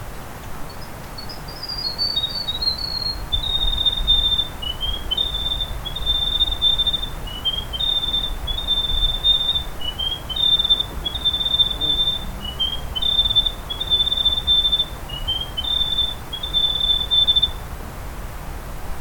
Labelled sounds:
Grey Gerygone (Gerygone igata)
- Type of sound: song
- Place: North West Bay, Marlborough District, Marlborough, New Zealand
- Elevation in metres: 40
- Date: 2021-09-07 15:30
- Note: stream in background